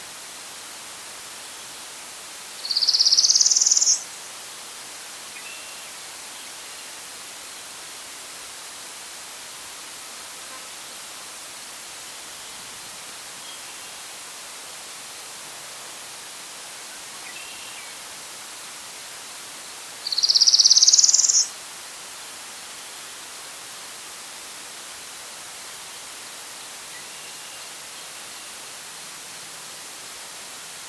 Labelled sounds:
Northern Parula (Setophaga americana)
- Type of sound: song